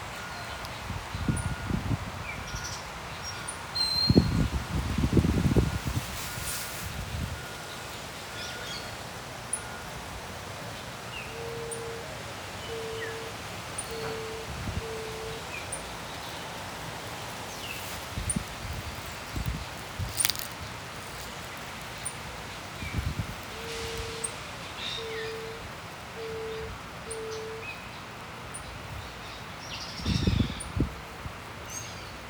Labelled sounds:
Zenaida Dove (Zenaida aurita)
- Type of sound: song